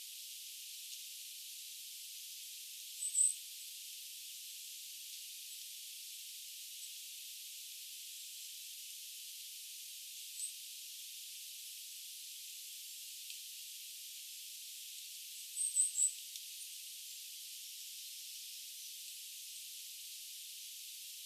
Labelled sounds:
Goldcrest (Regulus regulus)
- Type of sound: call